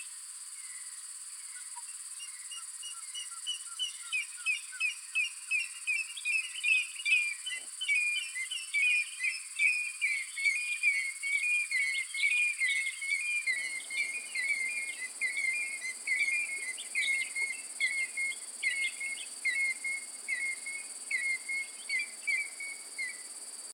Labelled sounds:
African Grey Hornbill (Lophoceros nasutus)
- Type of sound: song